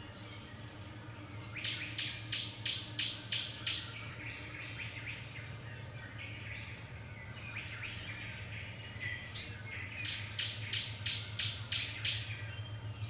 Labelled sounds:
Common Square-tailed Drongo (Dicrurus ludwigii)
- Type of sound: call